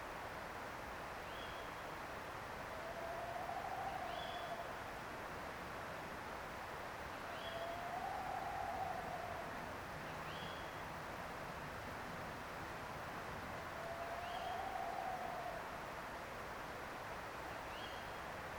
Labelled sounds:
Tawny Owl (Strix aluco)
- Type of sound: song